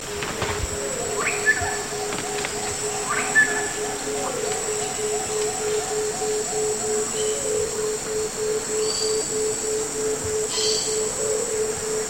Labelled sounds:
Stephan's Emerald Dove (Chalcophaps stephani)
- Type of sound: song
- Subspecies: stephani
- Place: Kai Besar, Indonesia
- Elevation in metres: 350
- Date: 1998-03-24
- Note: Previously published on AVoCet as AV4963. Certainty: 100%. ID determined by: seen. Response to playback. GPS: Estimate from Google Earth. the gap between the 2 calls is much longer than on the tape; I used the pause button